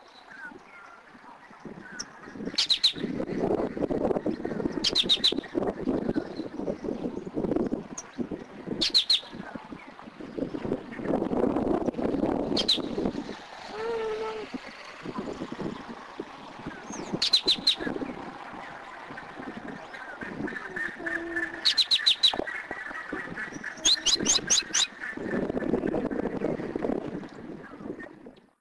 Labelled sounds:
Carib Grackle (Quiscalus lugubris)